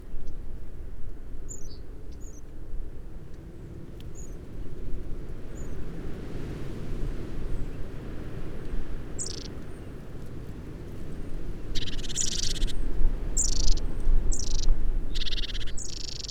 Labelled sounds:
Long-tailed Tit (Aegithalos caudatus)
- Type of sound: call
- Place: Ryedale District (near Helperthorpe), North Yorkshire, England, United Kingdom
- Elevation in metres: 80
- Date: 2016-03-26 06:35
- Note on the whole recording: Long-tailed tit calls ... not filtered ... parabolic ... background noise ... very windy